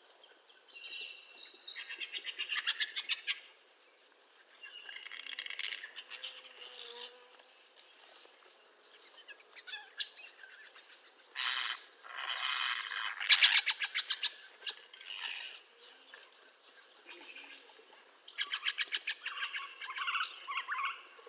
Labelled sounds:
Steller's Jay (Cyanocitta stelleri)
- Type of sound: call